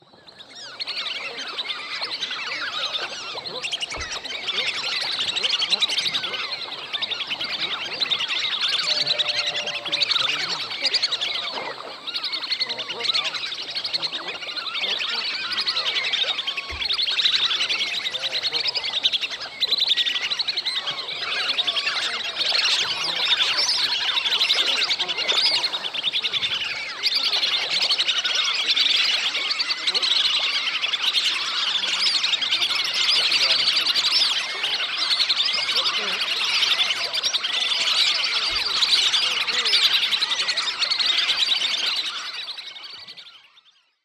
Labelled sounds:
Wandering Whistling Duck (Dendrocygna arcuata)
- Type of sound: call
- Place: Kakadu National Park (near Kakadu), Northern Territory, Australia
- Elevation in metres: 10
- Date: 2012-11-14 09:00